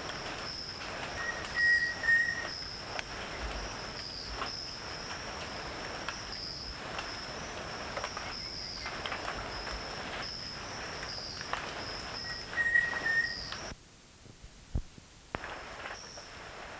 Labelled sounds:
Yellow-breasted Antpitta (Grallaria flavotincta)
- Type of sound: song